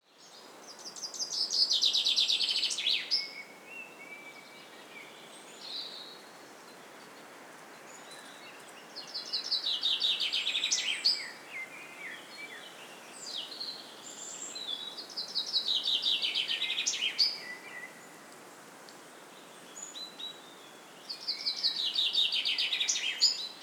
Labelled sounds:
Common Chaffinch (Fringilla coelebs)
- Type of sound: song
- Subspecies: coelebs
- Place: Montfort-sur-Boulzane, Aude, Occitanie, France
- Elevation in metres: 1300
- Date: 2021-05-09 09:55
- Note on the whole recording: High-pass filtered (1250Hz, 6dB). d100 + em272 clippy stereo